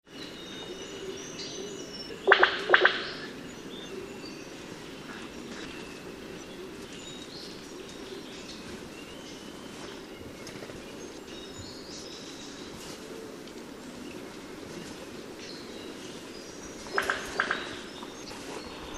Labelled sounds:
Black Sicklebill (Epimachus fastosus)
- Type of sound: song
- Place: Arfak Mountains, Vogelkop, Papua, Indonesia
- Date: 2009-07-31